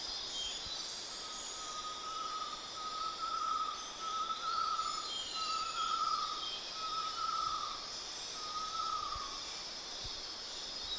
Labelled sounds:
Great Tinamou (Tinamus major)
- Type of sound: song
- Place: TCU Research Station, Costa Rica
- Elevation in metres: 600
- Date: 2011-05-20 05:30